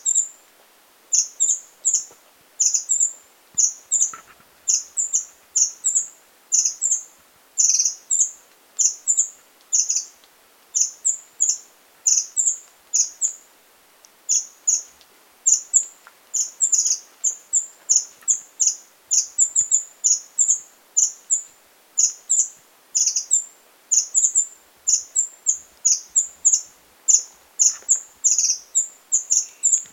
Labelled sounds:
Fire-tailed Myzornis (Myzornis pyrrhoura)
- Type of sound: call